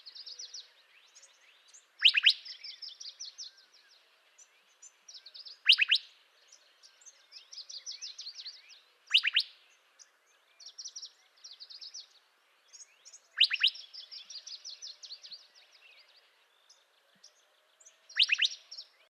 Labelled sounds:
Curve-billed Thrasher (Toxostoma curvirostre)
- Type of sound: call